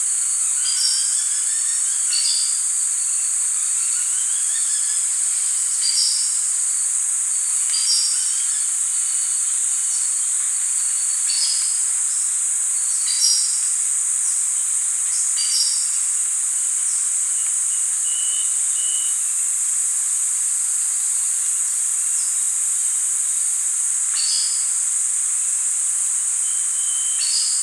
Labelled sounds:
Stripe-billed Aracari (Pteroglossus sanguineus)
- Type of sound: call
- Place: Playa de Oro, Esmeraldas Province, Ecuador
- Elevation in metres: 160
- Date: 2012-03-23 10:58